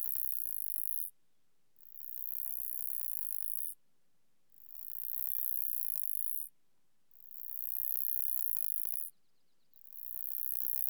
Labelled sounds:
Rough Saddle Bush-cricket (Uromenus rugosicollis)
- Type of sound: calling song